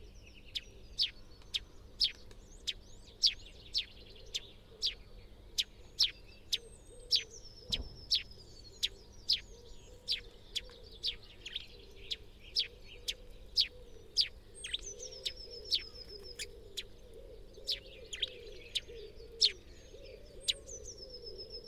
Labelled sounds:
Eurasian Tree Sparrow (Passer montanus)
- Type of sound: call